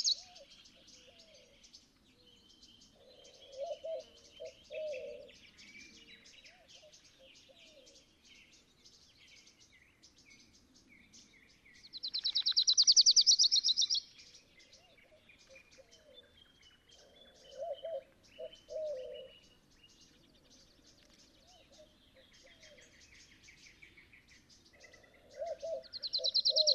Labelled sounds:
Lucy's Warbler (Leiothlypis luciae)
- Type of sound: song